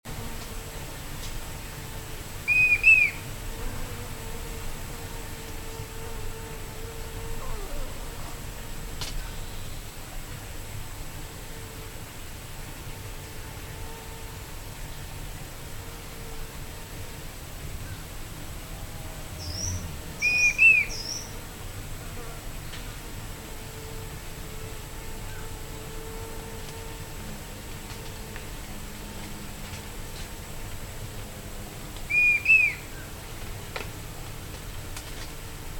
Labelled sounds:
Yellow-crowned Tyrannulet (Tyrannulus elatus)